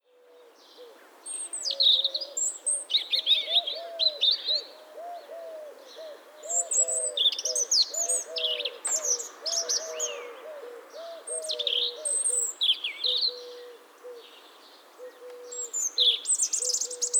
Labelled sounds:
European Robin (Erithacus rubecula)
- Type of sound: song
- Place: Tychy, Tychy, śląskie, Poland
- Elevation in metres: 260
- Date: 2020-03-28 07:55
- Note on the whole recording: City park with ponds, high pass filter 300 Hz 48 dB, ZOOM H1n